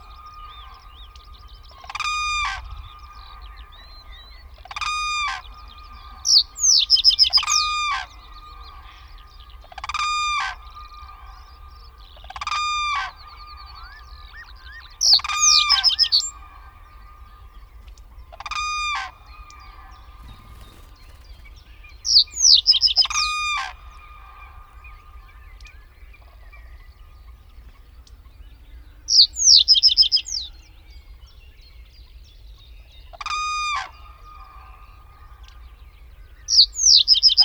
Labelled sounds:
Common Reed Bunting (Emberiza schoeniclus)
- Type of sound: song